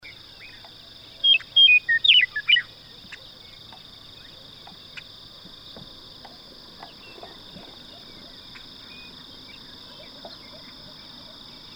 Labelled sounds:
Western Meadowlark (Sturnella neglecta)
- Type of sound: song
- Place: Madera, Madera, Chihuahua, Mexico
- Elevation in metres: 2000
- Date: 2013-08-11 06:31